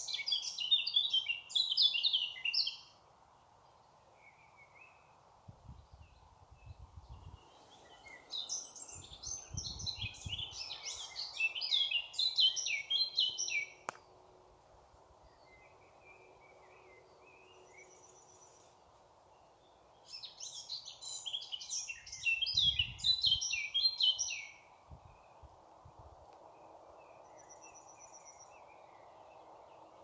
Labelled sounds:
Eurasian Blackcap (Sylvia atricapilla)
- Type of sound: song